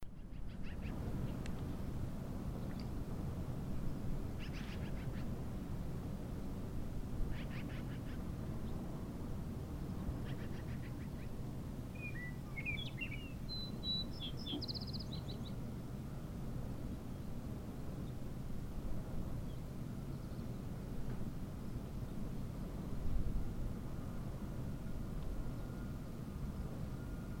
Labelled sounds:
Black-billed Magpie (Pica hudsonia)
- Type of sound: call
- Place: Kevin Rim, Toole County, Montana, United States
- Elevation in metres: 1200
- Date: 2015-07-14 07:05